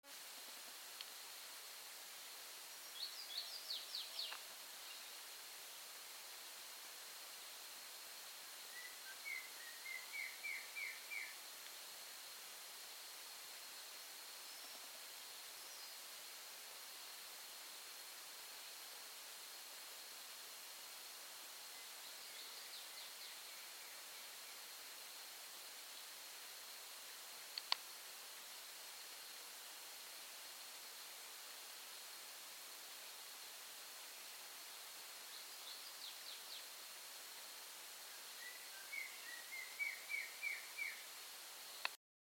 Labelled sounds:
White-browed Antpitta (Hylopezus ochroleucus)
- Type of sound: song
- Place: Barreiras, Bahia, Brazil
- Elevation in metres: 600
- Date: 0203-12-07 10:00